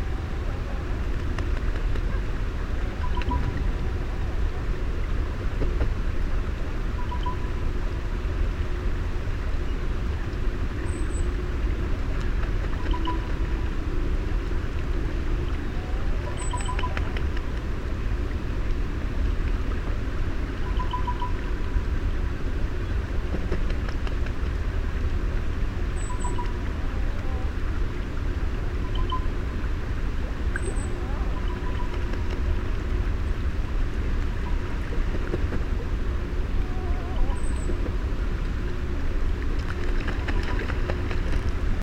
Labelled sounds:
Northern Raven (Corvus corax)
- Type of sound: call